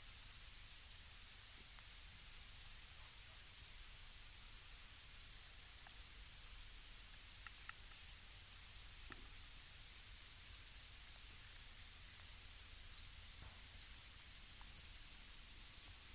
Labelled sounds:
Zitting Cisticola (Cisticola juncidis)